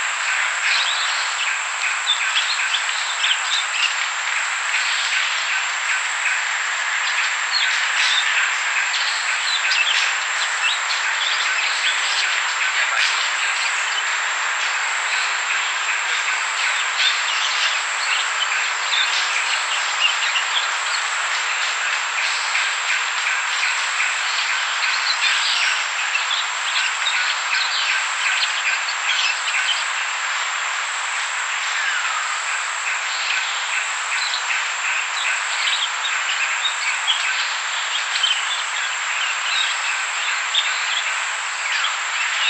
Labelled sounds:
Green-backed Flycatcher (Ficedula elisae)
- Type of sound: subsong